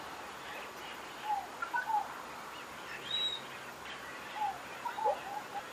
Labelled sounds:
Scaled Dove (Columbina squammata)
- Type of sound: song
- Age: adult
- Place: Cristianópolis, Fazenda Marco Polo - Goiás, Brazil
- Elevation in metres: 800
- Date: 2022-07-10 7:14